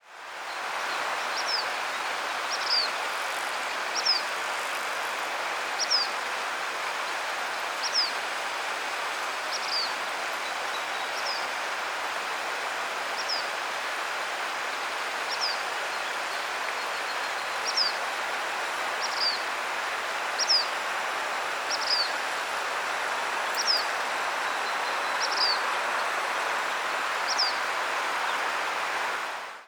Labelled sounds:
Black Phoebe (Sayornis nigricans)
- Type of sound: song
- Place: 75th and Boulder Creek, Boulder, Boulder County, Colorado, United States
- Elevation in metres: 1600
- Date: 2017-03-27 11:00
- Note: The bird was singing from a tall willow tree branch overhanging Boulder Creek